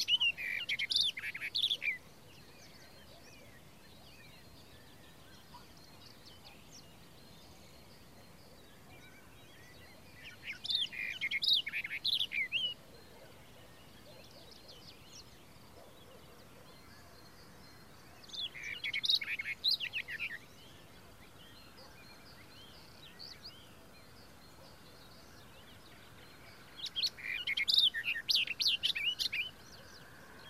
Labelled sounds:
Barred Warbler (Curruca nisoria)
- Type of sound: song